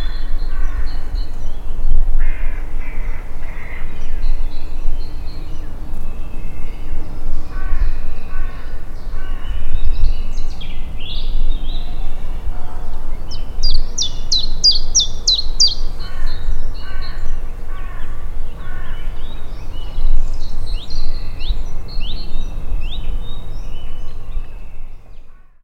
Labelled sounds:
Common Chiffchaff (Phylloscopus collybita)